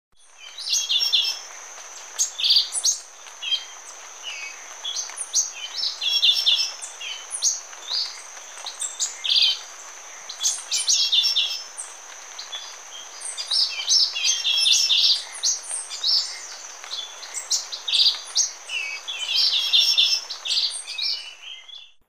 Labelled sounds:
Orange-bellied Euphonia (Euphonia xanthogaster)
- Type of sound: duet
- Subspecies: quitensis
- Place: Pichincha: Mindo area, Ecuador
- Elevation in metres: 1600